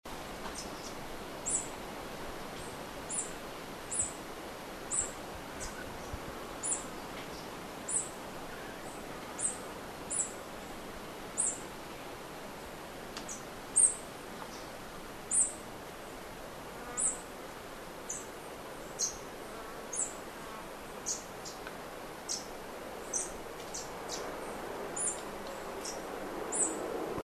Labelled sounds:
Orange-crowned Fairywren (Clytomyias insignis)
- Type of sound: call
- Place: Kumul Lodge, Enga province, Papua New Guinea
- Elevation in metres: 2500